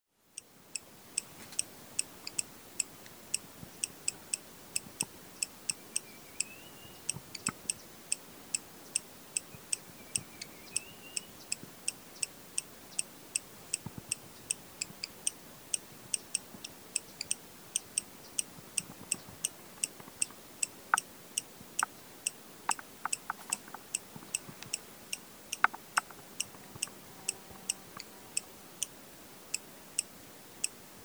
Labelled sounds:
Purple-throated Sunangel (Heliangelus viola)
- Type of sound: call
- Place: Cerro Tomagato, Zaruma, El Oro, Ecuador
- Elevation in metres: 2500
- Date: 2019-08-10 10:30